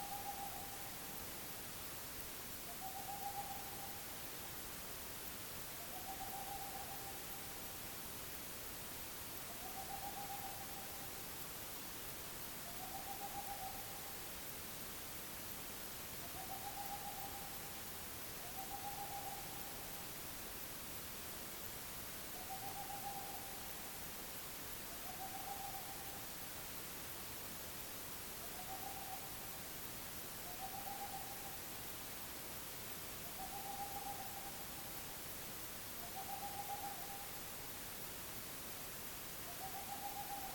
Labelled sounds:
Boreal Owl (Aegolius funereus)